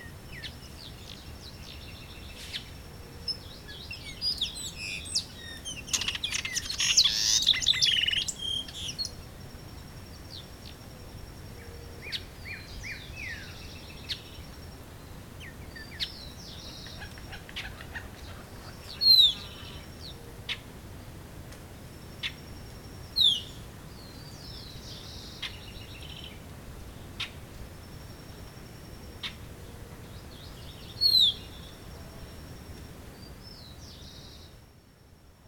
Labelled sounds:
Greyish Baywing (Agelaioides badius)